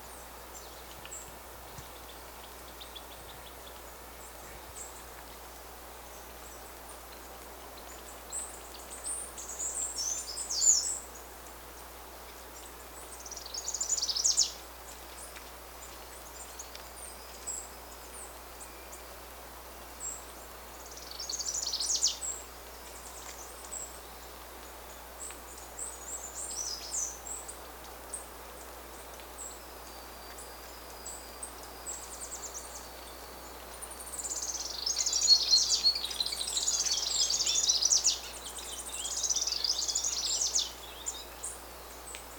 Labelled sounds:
Citrine Warbler (Myiothlypis luteoviridis)
- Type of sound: song